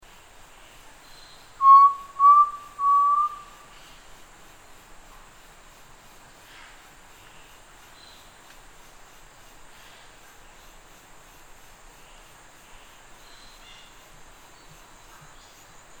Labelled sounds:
Undulated Tinamou (Crypturellus undulatus)
- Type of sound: song
- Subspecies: undulatus
- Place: Collpa Chuncho, Tampopata, Madre de Dios, Peru
- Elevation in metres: 200
- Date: 2011-04-09 06:00